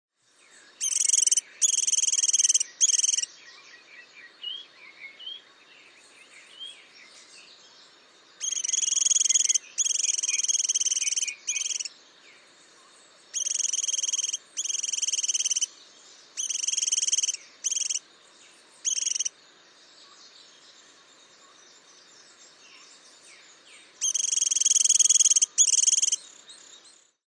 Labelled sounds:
Shining-green Hummingbird (Chrysuronia goudoti)
- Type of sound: song
- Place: El Encanto Lodge, Palestina, Huila, Colombia
- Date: 2021-11-17 05:30